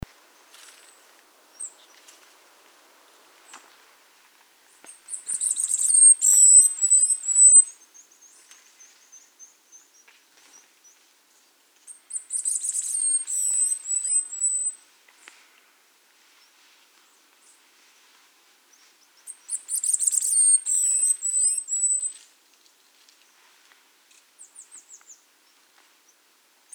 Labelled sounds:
Masked Flowerpiercer (Diglossa cyanea)
- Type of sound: song
- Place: Wayqecha Research Station, Manu Road, Peru
- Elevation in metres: 2900
- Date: 2018-05-21 05:56